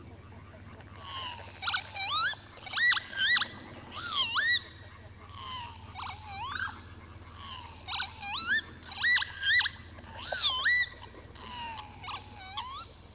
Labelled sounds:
Northern Lapwing (Vanellus vanellus)
- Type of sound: song
- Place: Le Plessis-Lastelle, Manche, Normandie, France
- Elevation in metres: 0
- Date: 2018-04-26 22:34